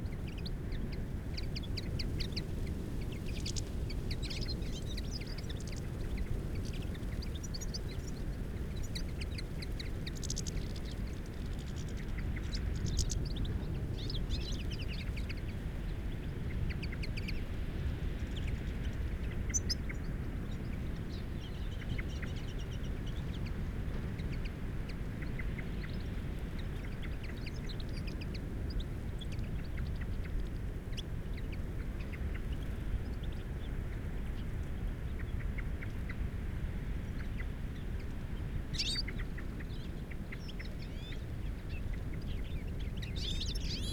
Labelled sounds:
European Goldfinch (Carduelis carduelis)